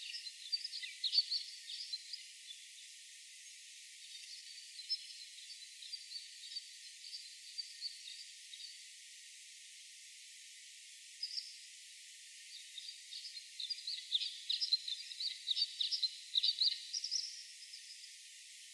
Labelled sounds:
Black-winged Snowfinch (Montifringilla adamsi)
- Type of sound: call